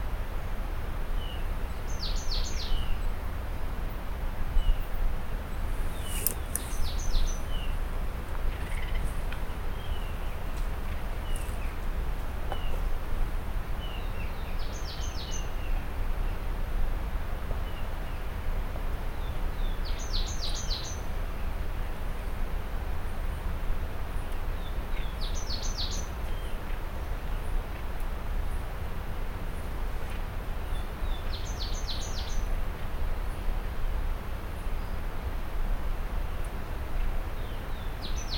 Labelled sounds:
White-browed Crombec (Sylvietta leucophrys)
- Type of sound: call